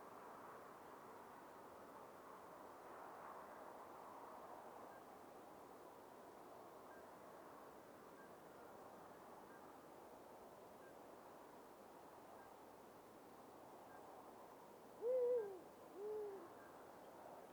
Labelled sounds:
Spotted Eagle-Owl (Bubo africanus)
- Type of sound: call